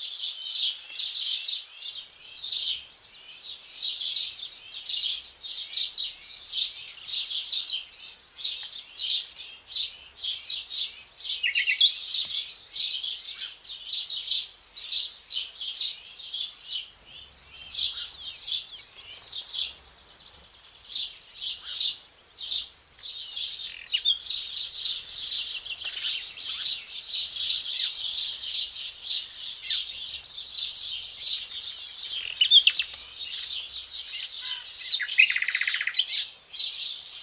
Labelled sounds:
House Sparrow (Passer domesticus)